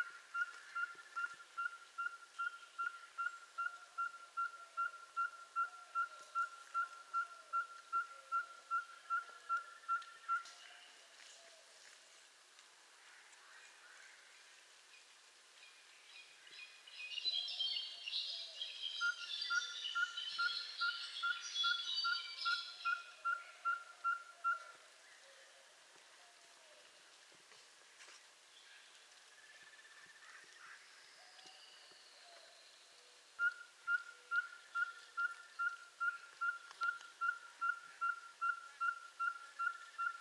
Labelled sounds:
Colima Pygmy Owl (Glaucidium palmarum)
- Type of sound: song